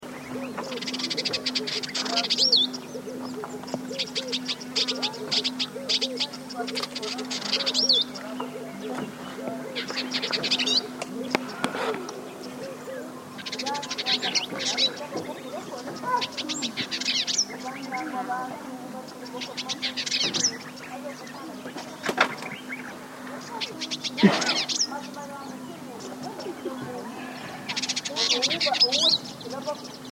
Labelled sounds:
Village Indigobird (Vidua chalybeata)
- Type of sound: song
- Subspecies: centralis
- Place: Bwindi-Impenetrable National Park, Buhoma, Uganda
- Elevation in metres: 1500
- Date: 2014-01-21